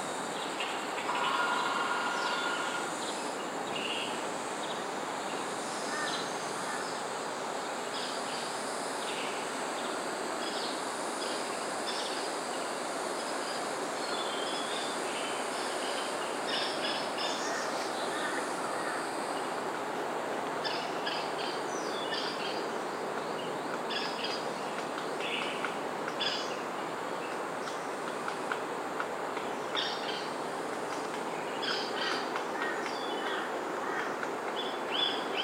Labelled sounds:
Pale-headed Woodpecker (Gecinulus grantia)
- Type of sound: call, drumming
- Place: Tingtibi, Bhutan
- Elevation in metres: 850
- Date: 2023-04-30 10:00
- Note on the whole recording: Signal to noise ratio poor, as bird too distant - Normalised to -5dB only